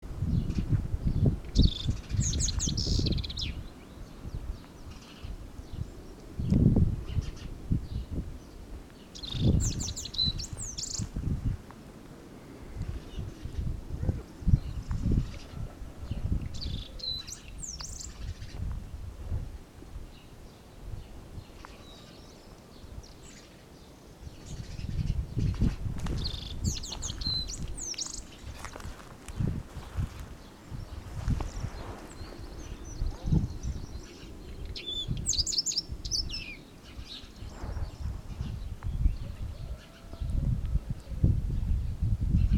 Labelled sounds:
Common Redstart (Phoenicurus phoenicurus)
- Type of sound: song
- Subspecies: samamisicus
- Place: Büzeyir, Lerik, Ardabil Province, Azerbaijan
- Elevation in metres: 1500
- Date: 2019-04-13 07:00